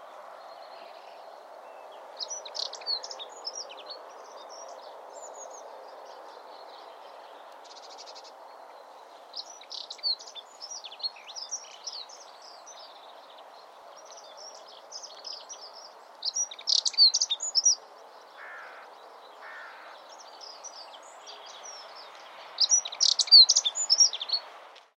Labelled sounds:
Dunnock (Prunella modularis)
- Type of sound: song